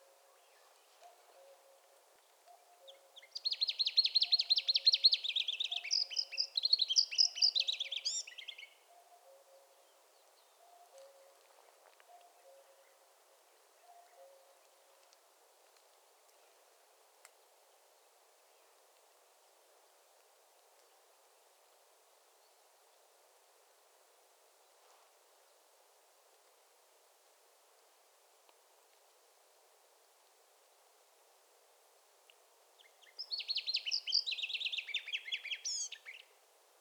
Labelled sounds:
Taiga Flycatcher (Ficedula albicilla)
- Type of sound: song